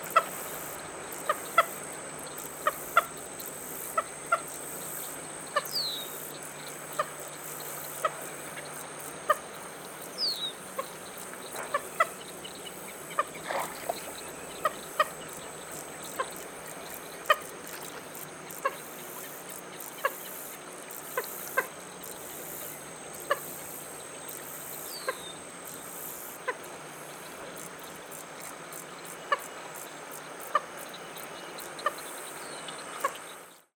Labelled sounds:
Common Gallinule (Gallinula galeata)
- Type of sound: call